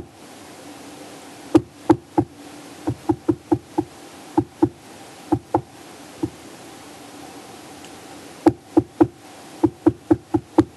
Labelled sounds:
Black Woodpecker (Dryocopus martius)
- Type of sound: drumming